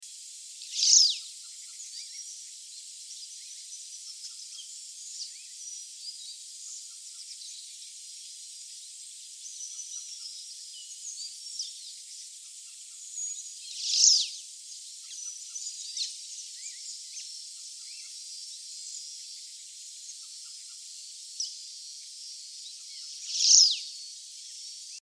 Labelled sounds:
Mascarene Martin (Phedina borbonica)
- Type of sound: call
- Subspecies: madagascariensis
- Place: Ampijoroa Station, Ankarafonsika NP, Mahajanga Prov., Madagascar
- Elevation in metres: 120
- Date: 2010-11-22 9:19